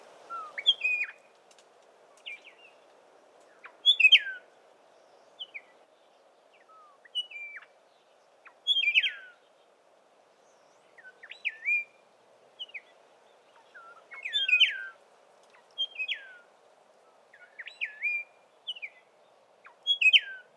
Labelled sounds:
Red-winged Starling (Onychognathus morio)
- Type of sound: call
- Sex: male
- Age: adult
- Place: Makana Local Municipality (near Makhanda), Western District, Eastern Cape, South Africa
- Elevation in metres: 600
- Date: 2021-08-29 15:00
- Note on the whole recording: At least 3 birds making these melodious contact calls from a wild plum tree in a suburban garden near the end of winter. After this sound recording they all flew off across a valley